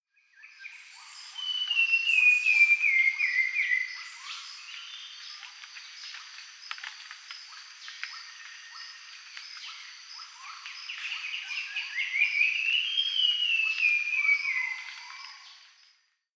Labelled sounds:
Rufous-crowned Babbler (Malacopteron magnum)
- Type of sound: song
- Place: nr. Lesan Protection Forest, Kabupaten Berau, Kalimantan Timur, Indonesia
- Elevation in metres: 90
- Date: 2019-07-03 07:00